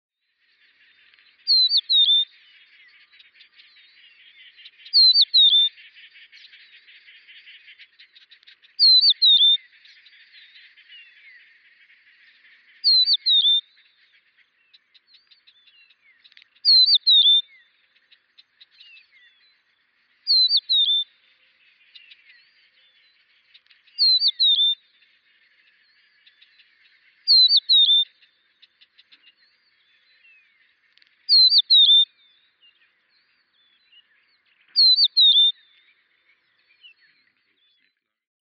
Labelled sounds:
Rufous-naped Lark (Mirafra africana)